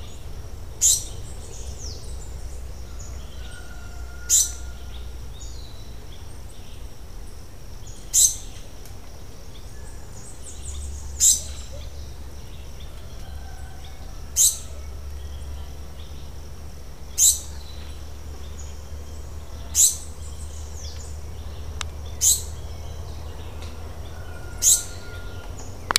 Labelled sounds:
Black-cheeked Gnateater (Conopophaga melanops)
- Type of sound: song